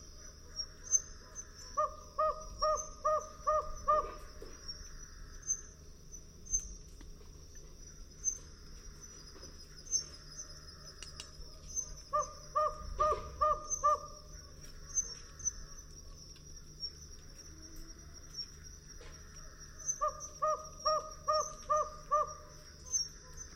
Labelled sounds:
Torotoroka Scops Owl (Otus madagascariensis)
- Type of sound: song